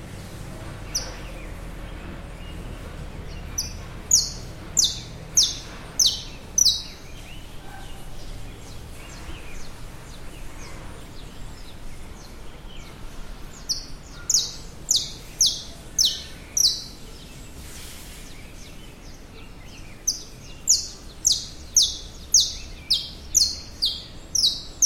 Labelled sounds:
Saffron Finch (Sicalis flaveola)
- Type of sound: song